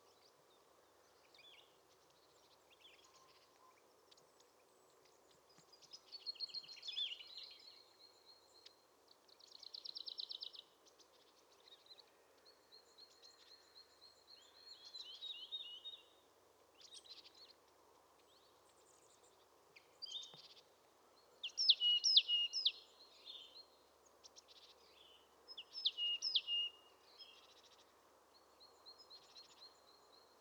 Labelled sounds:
Woodlark (Lullula arborea)